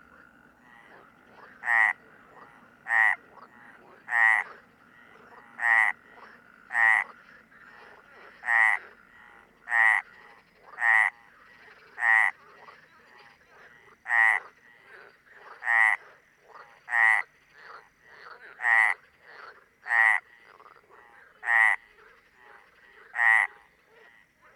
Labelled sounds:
Mediterranean Tree Frog (Hyla meridionalis)
- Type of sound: advertisement call